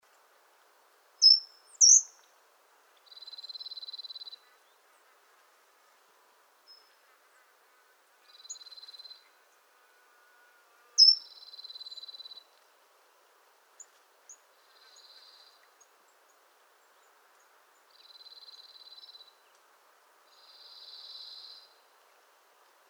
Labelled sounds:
Short-toed Treecreeper (Certhia brachydactyla)
- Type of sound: call, flight call
- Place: Serra de Castelltallat, Catalonia, Spain
- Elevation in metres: 750
- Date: 2019-02-22 13:00